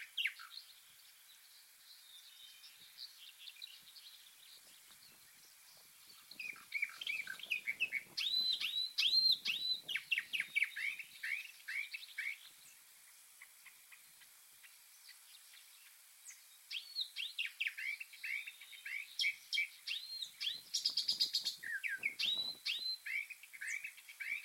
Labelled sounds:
Eastern Orphean Warbler (Curruca crassirostris)
- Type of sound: song